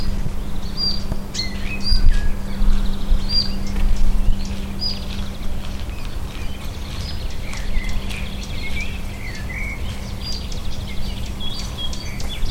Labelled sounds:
Collared Flycatcher (Ficedula albicollis)
- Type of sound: call
- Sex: female
- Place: Noville, Aigle District, Vaud, Switzerland
- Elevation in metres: 380
- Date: 2013-04-28 16:30